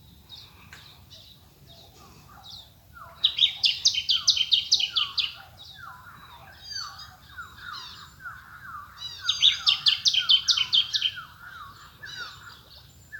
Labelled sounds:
Lemon-bellied Flyrobin (Microeca flavigaster)
- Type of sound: song